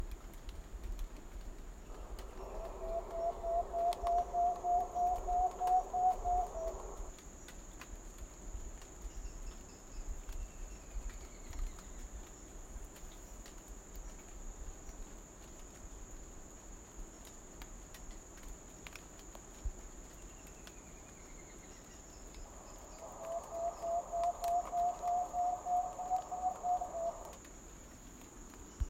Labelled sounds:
Plain-backed Antpitta (Grallaria haplonota)
- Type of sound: song
- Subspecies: chaplinae
- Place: Piamonte, Cauca, Colombia
- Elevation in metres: 1260
- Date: 2020-05-03 12:55
- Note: Bosque subandino primario del piedemonte amazonico